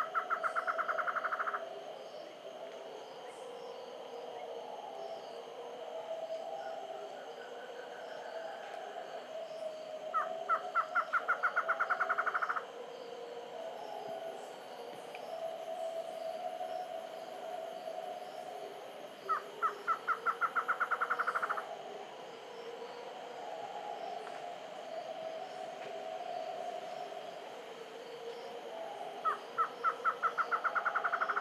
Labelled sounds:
Natterer's Slaty Antshrike (Thamnophilus stictocephalus)
- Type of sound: song